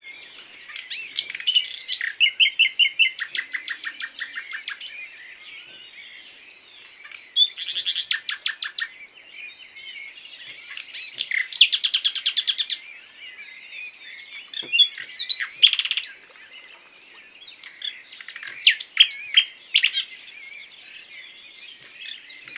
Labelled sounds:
Common Nightingale (Luscinia megarhynchos)
- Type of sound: song
- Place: PN de Monfrague, Extremadura, Spain
- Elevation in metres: 280
- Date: 2013-04-07 07:25